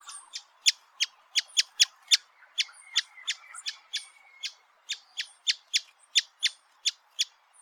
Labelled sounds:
Sombre Hummingbird (Eupetomena cirrochloris)
- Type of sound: call
- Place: Museu de Biologia Professor Mello Leitão, Santa Teresa, Espírito Santo, Brazil
- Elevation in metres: 650
- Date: 2013-12-10 06:25